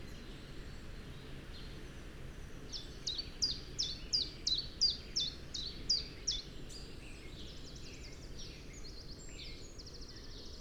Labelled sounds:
Common Chiffchaff (Phylloscopus collybita)
- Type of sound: song
- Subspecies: collybita
- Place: Ryedale District, (near West Lutton), North Yorkshire, England, United Kingdom
- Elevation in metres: 100
- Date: 2019-04-08 07:28